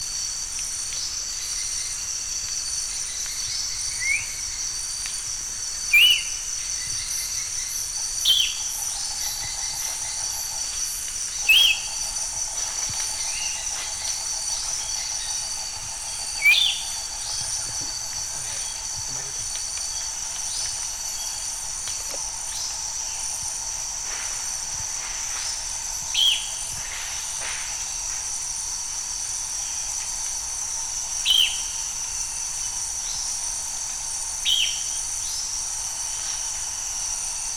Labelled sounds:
Golden-headed Manakin (Ceratopipra erythrocephala)
- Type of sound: call
- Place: Gareno Lodge, Napo, Ecuador
- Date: 2006-02-16 17:30
- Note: ID certainty 80%. (Archiv. tape 192 side B track 7 seq. A)